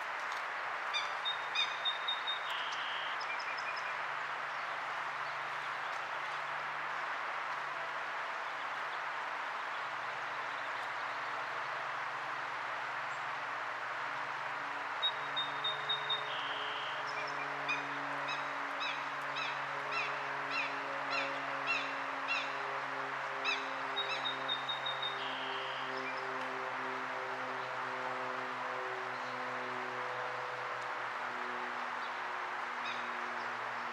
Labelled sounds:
Red-shouldered Hawk (Buteo lineatus)
- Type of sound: call